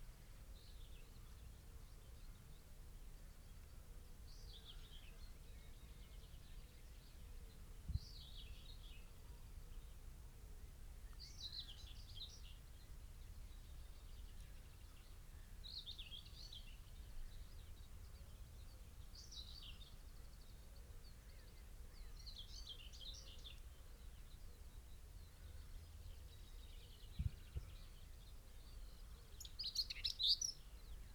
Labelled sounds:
Common Whitethroat (Curruca communis)
- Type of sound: song